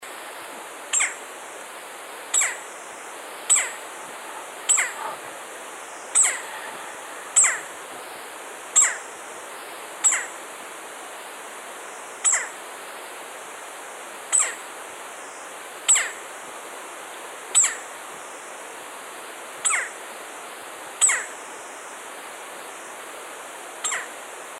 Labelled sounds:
Robust Woodpecker (Campephilus robustus)
- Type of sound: call
- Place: Estação Ecológica de Bananal, Bananal, São Paulo, Brazil
- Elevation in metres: 1350
- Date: 1995-03-19 17:20
- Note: DCB 070-20